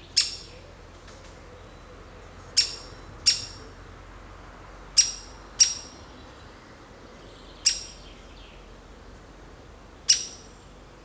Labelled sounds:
Great Spotted Woodpecker (Dendrocopos major)